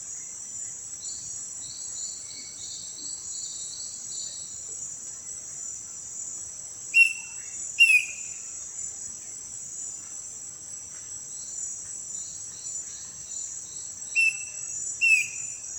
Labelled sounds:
Chestnut-backed Antbird (Poliocrania exsul)
- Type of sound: song